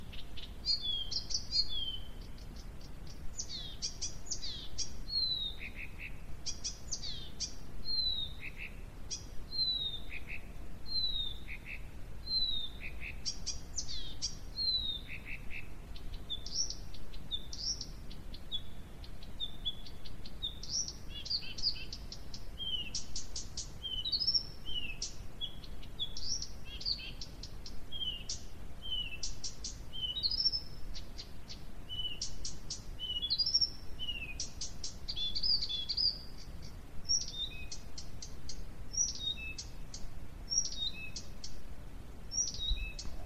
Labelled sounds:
Blyth's Reed Warbler (Acrocephalus dumetorum)
- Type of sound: song
- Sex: male
- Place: Bielsk Podlaski (near Kozły), bielski, podlaskie, Poland
- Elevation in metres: 140
- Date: 2014-06-23 01:30